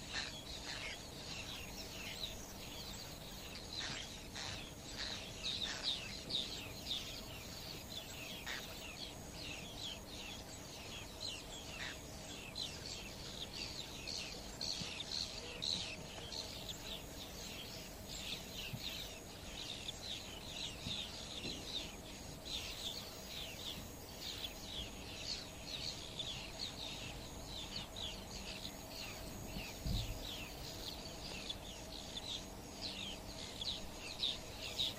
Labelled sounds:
Whiskered Tern (Chlidonias hybrida)